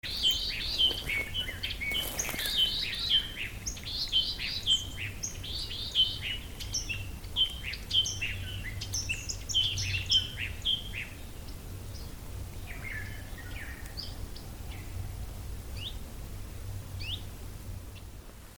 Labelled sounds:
White-backed Black Tit (Melaniparus leuconotus)
- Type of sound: song
- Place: Menagesha National Forest, Ethiopia
- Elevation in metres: 2600
- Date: 2010-12-18 9:15